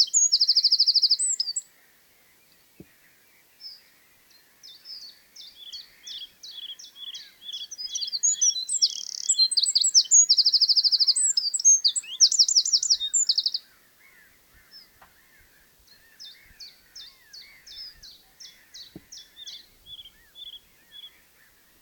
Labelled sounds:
Eurasian Wren (Troglodytes troglodytes)
- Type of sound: song